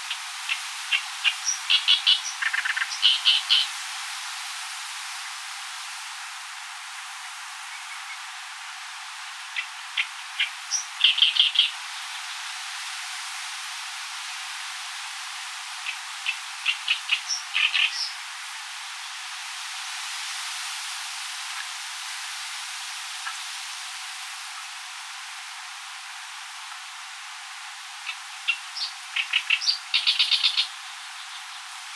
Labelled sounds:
Oriental Reed Warbler (Acrocephalus orientalis)
- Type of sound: call